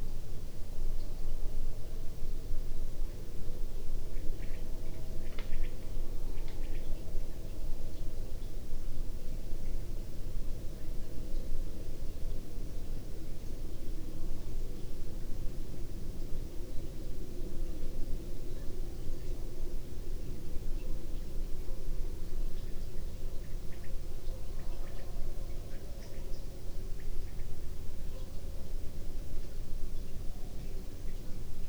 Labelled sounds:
Common Quail (Coturnix coturnix)
- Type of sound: call, song
- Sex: male
- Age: adult
- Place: Copper Lane, Meath, County Meath, Ireland
- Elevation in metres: 90
- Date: 2023-06-16 03:00